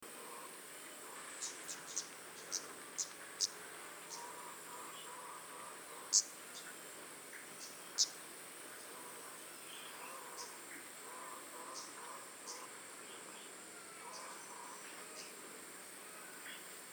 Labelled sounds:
Olive-crowned Flowerpecker (Dicaeum pectorale)
- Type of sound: call
- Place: Waigeo, Raja Ampat Islands, West Papua, Indonesia
- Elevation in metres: 750
- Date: 2014-12-27 16:13
- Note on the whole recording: Only seen a Flowerpecker